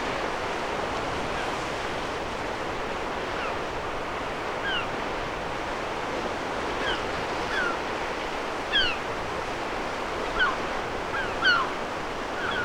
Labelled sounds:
European Herring Gull (Larus argentatus)